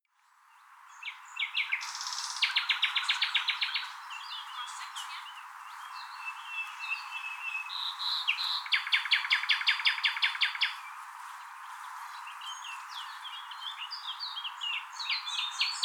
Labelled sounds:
Common Nightingale (Luscinia megarhynchos)
- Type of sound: song
- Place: Wrocław (near Wrocław-Psie Pole), Wrocław, Województwo dolnośląskie, Poland
- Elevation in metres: 120
- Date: 2017-05-23 21:00